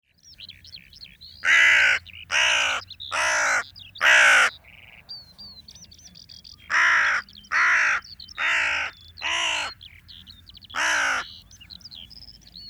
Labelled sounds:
Hooded Crow (Corvus cornix)
- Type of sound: flight call, wings
- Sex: male
- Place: Ostrołęka County, Masovian Voivodeship, Poland
- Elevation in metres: 90
- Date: 2020-04-18 18:00